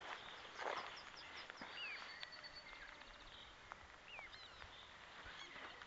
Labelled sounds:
Yellowhammer (Emberiza citrinella)
- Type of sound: song
- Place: Russian Federation Poretskiy rayon, Chuvashia, Russian Federation
- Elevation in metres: 100
- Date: 2013-06-08 15:00